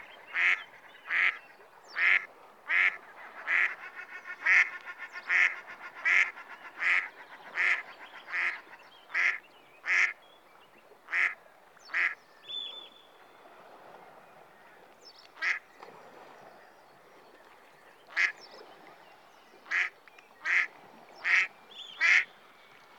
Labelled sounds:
Mallard (Anas platyrhynchos)
- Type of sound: call
- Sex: female
- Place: Själsö, Gotland, Sweden
- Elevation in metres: 0
- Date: 2015-05-28 03:44
- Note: Calls from a female swimming along the quay